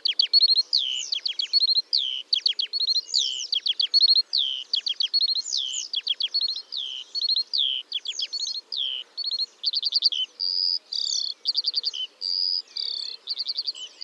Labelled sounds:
Eurasian Skylark (Alauda arvensis)
- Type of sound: song